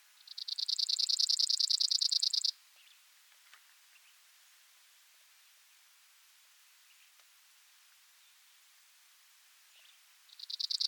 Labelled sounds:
Brewer's Sparrow (Spizella breweri)
- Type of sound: song